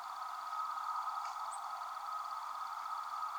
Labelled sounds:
Ovenbird (Seiurus aurocapilla)
- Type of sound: nocturnal flight call
- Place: Hazen St. 2 WB (near Norwich), Windsor County, Vermont, United States
- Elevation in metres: 170
- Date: 2022-10-16 22:37